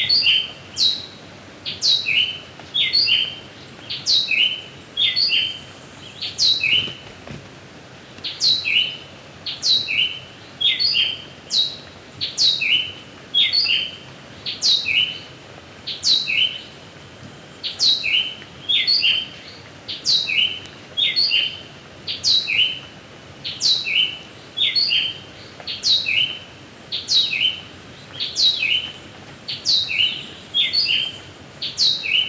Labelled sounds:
Grey-breasted Wood Wren (Henicorhina leucophrys)
- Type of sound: song